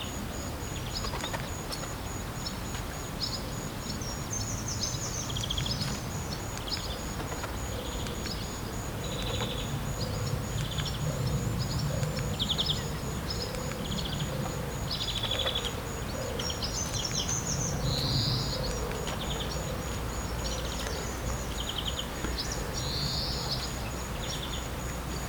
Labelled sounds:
European Greenfinch (Chloris chloris)
- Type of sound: song